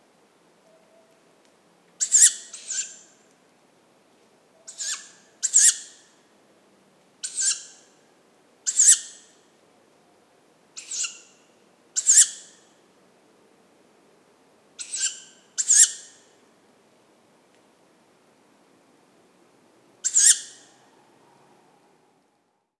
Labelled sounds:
Tawny Owl (Strix aluco)
- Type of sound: begging call